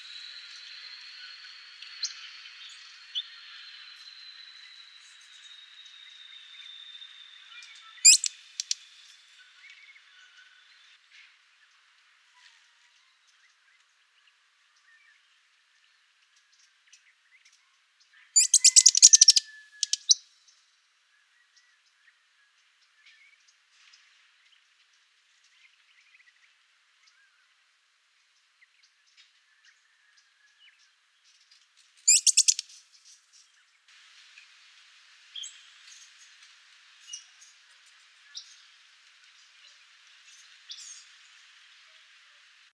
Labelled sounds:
Violet-crowned Hummingbird (Leucolia violiceps)
- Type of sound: call